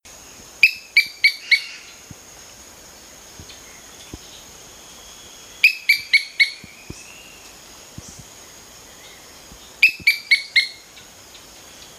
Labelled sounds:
Boat-billed Tody-Tyrant (Hemitriccus josephinae)
- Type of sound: song
- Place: Almeirim, Almeirim, State of Pará, Brazil
- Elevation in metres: 40
- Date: 2012-09-03 08:30